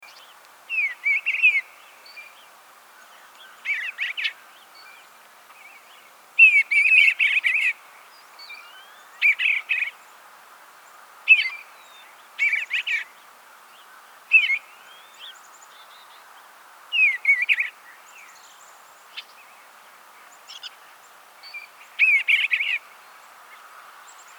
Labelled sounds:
Eastern Bluebird (Sialia sialis)
- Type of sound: song
- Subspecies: sialis
- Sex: male
- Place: Cobb Lake area, Norvell Township, Jackson County, Michigan, United States
- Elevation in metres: 300
- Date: 2017-02-20 09:56